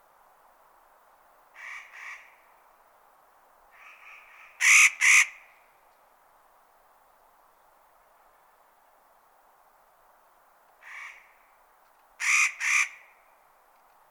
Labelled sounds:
Clark's Nutcracker (Nucifraga columbiana)
- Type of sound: call